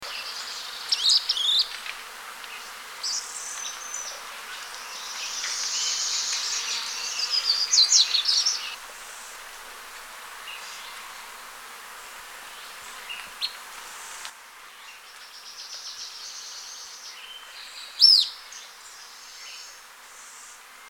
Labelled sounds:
Northern Tufted Flycatcher (Mitrephanes phaeocercus)
- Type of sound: call, song
- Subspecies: tenuirostris
- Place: NE slope Volcan de Fuego, Jalisco, Mexico
- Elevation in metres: 1800
- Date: 2015-04-06 08:55